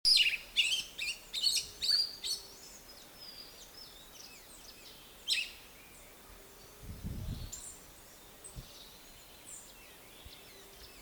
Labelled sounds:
Yellow-legged Thrush (Turdus flavipes)
- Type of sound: song
- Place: Atibaia, SP, Brazil
- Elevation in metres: 800
- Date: 2013-12-12 09:00